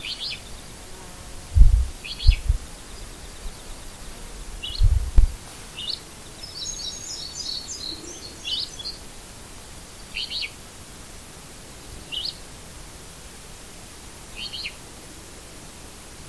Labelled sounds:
Alder Flycatcher (Empidonax alnorum)
- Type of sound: call, song
- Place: Fork Mountain-Little Rock Creek (near Bakersville), Mitchell County, North Carolina, United States
- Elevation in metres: 1900
- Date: 2015-06-25 10:00